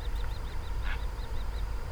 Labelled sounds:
Purple Heron (Ardea purpurea)
- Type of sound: flight call
- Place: Mas d'Agon, Camargue, France
- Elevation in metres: 0
- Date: 2023-07-23 09:00